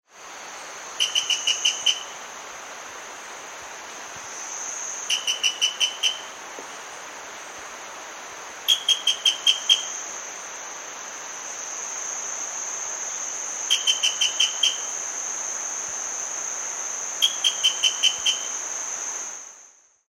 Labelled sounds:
Scale-crested Pygmy Tyrant (Lophotriccus pileatus)
- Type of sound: song
- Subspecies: squamaecrista
- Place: Reserva Los Cedros, Imbabura, Ecuador
- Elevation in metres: 1400
- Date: 2008-06-18 12:00